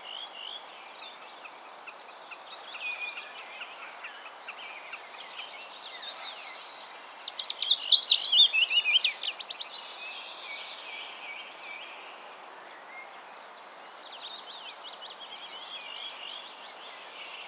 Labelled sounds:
Willow Warbler (Phylloscopus trochilus)
- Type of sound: song